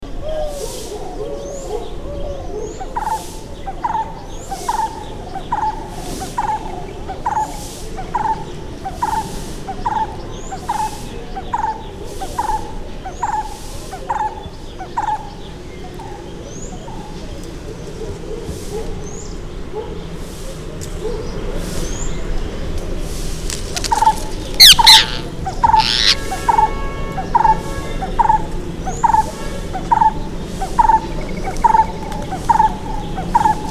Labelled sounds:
Brown-headed Barbet (Psilopogon zeylanicus)
- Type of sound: song
- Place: Dehradun, Dehradun, Uttarakhand, India
- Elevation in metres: 700
- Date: 2018-03-15 09:03
- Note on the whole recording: Sound that is heard all through the day. Often more than two birds involved in communal song, sitting near to each other in same tree canopy